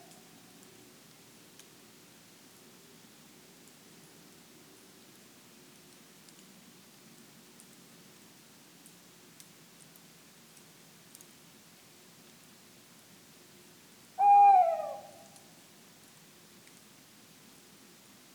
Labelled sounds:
Tawny Owl (Strix aluco)
- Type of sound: song